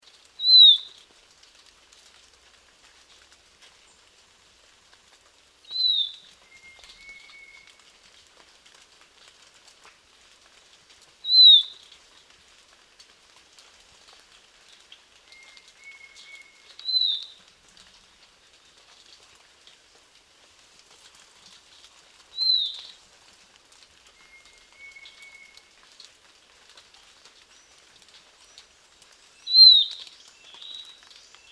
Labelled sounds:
Peruvian Antpitta (Grallaricula peruviana)
- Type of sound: song
- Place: Cabañas San Isidro, Cosanga, Napo, Ecuador
- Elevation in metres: 2100
- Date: 2010-07-25 07:00
- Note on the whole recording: lots of noise from drippage in the background